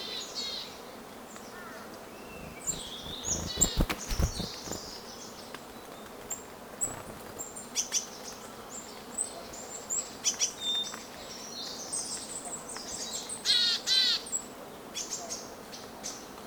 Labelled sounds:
Willow Tit (Poecile montanus)
- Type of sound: call